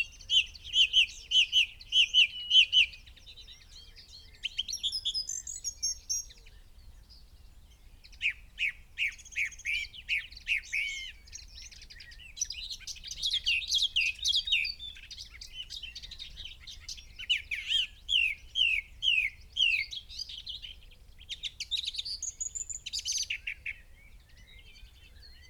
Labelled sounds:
Song Thrush (Turdus philomelos)
- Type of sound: song